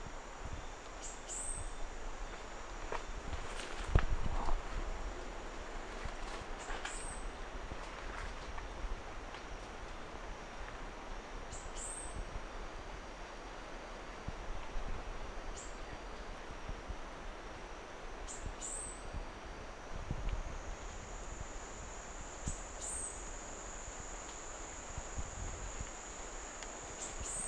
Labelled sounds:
Black-and-gold Tanager (Bangsia melanochlamys)
- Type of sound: song
- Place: PNN Tatamá - Cerro Montezuma, Colombia
- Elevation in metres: 1800
- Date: 2015-10-20 08:50